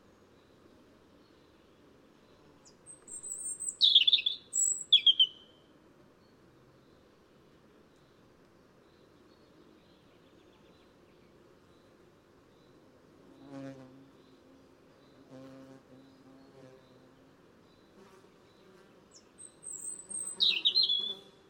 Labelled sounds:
European Robin (Erithacus rubecula)
- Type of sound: song